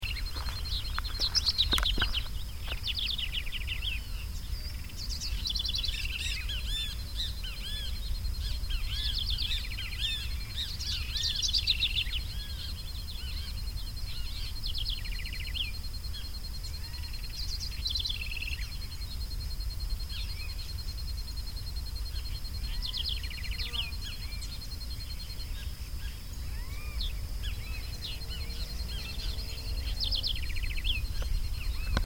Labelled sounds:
Masked Yellowthroat (Geothlypis aequinoctialis)
- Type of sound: subsong
- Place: Maricá, Maricá, Rio de Janeiro, Brazil
- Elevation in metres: 20
- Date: 2020-07-04 07:33